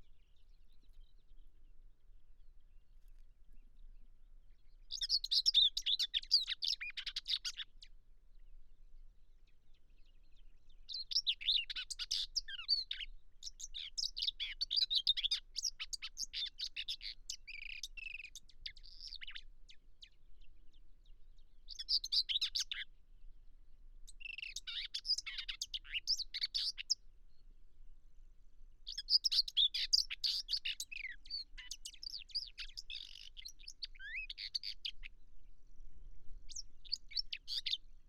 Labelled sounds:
Common Whitethroat (Curruca communis)
- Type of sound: plastic song